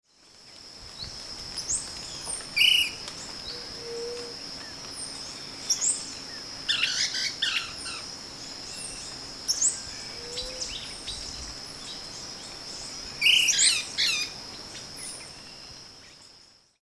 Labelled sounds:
Short-crested Flycatcher (Myiarchus ferox)
- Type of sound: call
- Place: Saint-Georges, piste de Saut Maripa, French Guiana
- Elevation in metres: 50
- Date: 2011-09-19